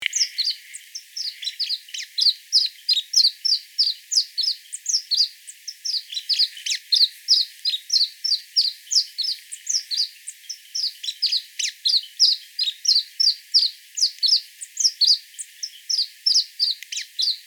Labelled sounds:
Glossy Flowerpiercer (Diglossa lafresnayii)
- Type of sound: song
- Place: Acanama, Loja, Ecuador
- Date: 2007-12-20 07:25